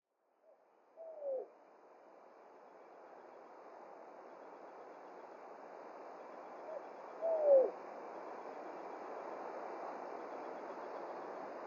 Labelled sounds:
Northern White-faced Owl (Ptilopsis leucotis)
- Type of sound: song
- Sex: male
- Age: adult
- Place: Senegambia Hotel Garden, Gambia
- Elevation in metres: 0
- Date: 2018-10-19 19:42